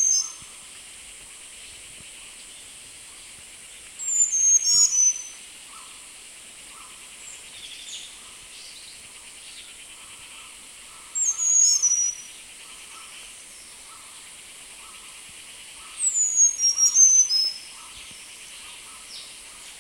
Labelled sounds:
Small Niltava (Niltava macgrigoriae)
- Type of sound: song